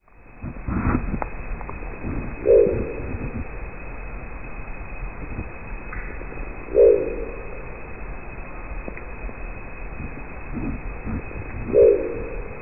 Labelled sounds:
Crested Owl (Lophostrix cristata)
- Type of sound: call
- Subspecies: cristata
- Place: Manaus. INPA tower on ZF-2, Brazil
- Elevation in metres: 110
- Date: 2020-03-07 21:00